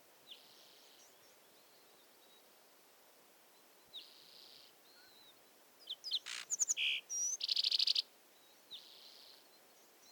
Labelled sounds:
Lark Sparrow (Chondestes grammacus)
- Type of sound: song